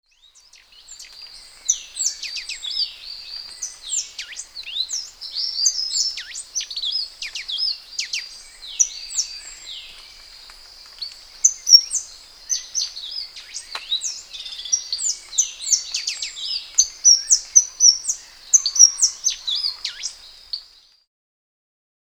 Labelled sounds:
Lemon-throated Leaf Warbler (Phylloscopus cebuensis)
- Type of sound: song
- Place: Hamut, Baliuag, Sierra Madre Mountains, Luzon, Philippines
- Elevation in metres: 800